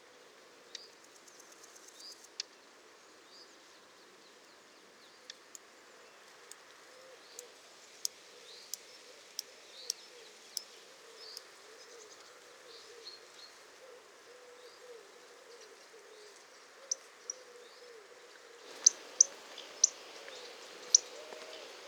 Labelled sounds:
Common Grasshopper Warbler (Locustella naevia)